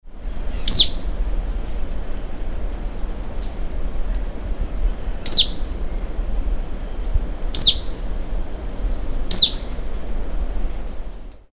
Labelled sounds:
Svartbrystmaurfugl (Myrmeciza atrothorax)
- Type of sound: alarm call
- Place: Pilcopata, Manu Road, Cusco, Peru
- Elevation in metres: 600
- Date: 2008-04-20 12:50